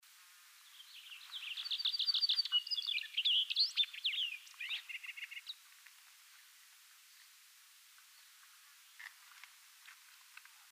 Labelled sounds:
Cassin's Finch (Haemorhous cassinii)
- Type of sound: song
- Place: Glacier Trail, Great Basin N.P., Nevada, United States
- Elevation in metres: 3200
- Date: 2018-06-08 11:03
- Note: different bird from the one just recorded, one of several making periodic flight songs, the general strategy being to launch from a conifer up the slope and descend on a gradual gradient, losing 40-50m of elevation to land in a tree below, making one song en route; mimetic